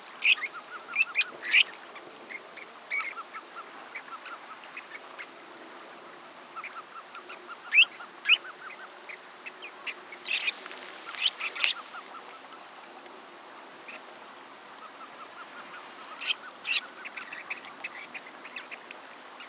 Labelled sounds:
Purple Sandpiper (Calidris maritima)
- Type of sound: alarm call, call, flight call
- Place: Flatey Island, Iceland
- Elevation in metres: 0
- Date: 2018-07-17 10:00